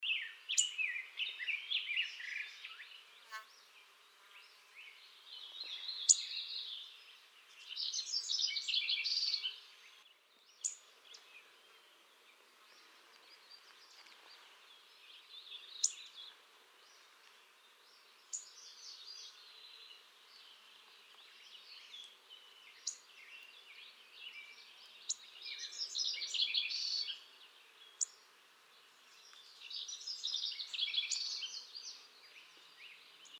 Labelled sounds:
Virginia's Warbler (Leiothlypis virginiae)
- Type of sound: call
- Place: Twilight Campground, Pinaleno Mountains, Graham County, Arizona, United States
- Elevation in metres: 2300
- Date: 2016-05-20 06:10
- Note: calls from a pair, same territory as recorded before (song), interval shortened at 0:10